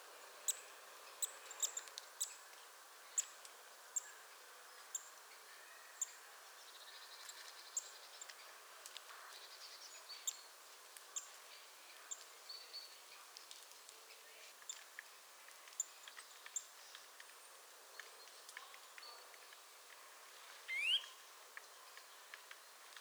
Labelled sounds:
Eurasian Nuthatch (Sitta europaea)
- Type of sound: call
- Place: Driebergen-Rijsenburg, Utrechtse Heuvelrug, Utrecht, Netherlands
- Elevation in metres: 10
- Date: 2021-01-08 13:25